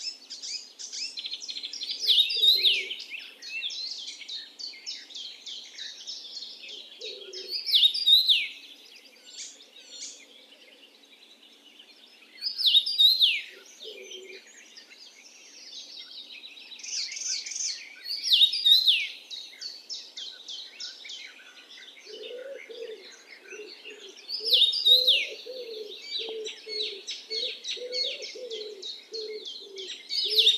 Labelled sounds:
Common Rosefinch (Carpodacus erythrinus)
- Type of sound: song